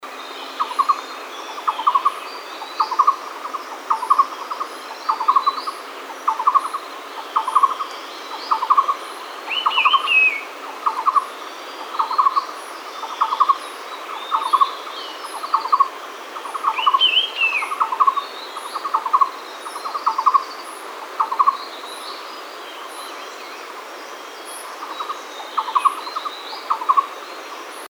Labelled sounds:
Indochinese Barbet (Psilopogon annamensis)
- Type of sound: song
- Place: Ta Nung Valley Da Lat, Lam Dong, Vietnam
- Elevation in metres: 1250
- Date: 2013-03-07 07:59